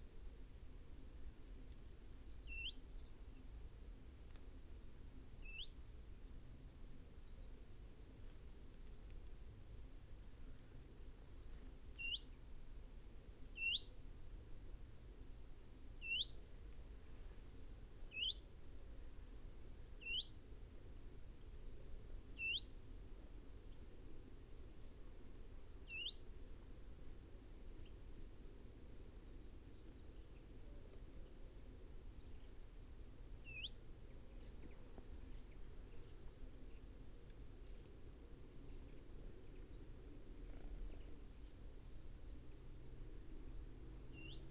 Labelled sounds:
Willow Warbler (Phylloscopus trochilus)
- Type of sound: call